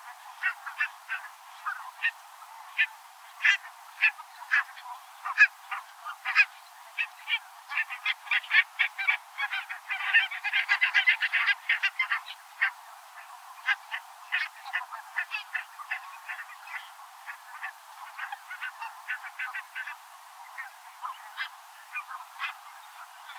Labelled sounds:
Barnacle Goose (Branta leucopsis)
- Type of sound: call